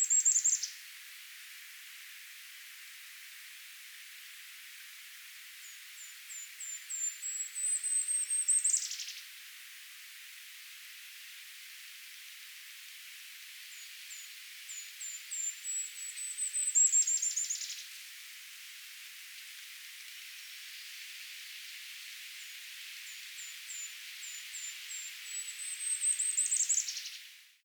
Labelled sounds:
Golden-crowned Kinglet (Regulus satrapa)
- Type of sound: song